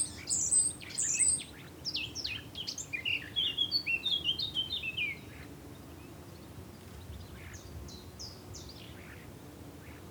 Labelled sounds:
Common Starling (Sturnus vulgaris)